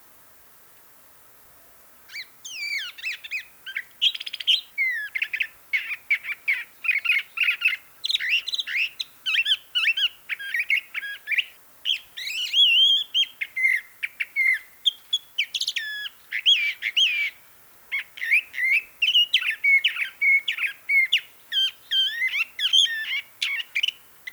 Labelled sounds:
Curve-billed Thrasher (Toxostoma curvirostre)
- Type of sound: song